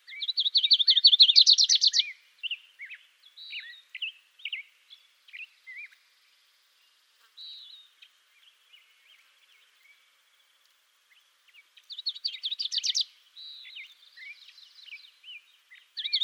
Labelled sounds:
Grace's Warbler (Setophaga graciae)
- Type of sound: song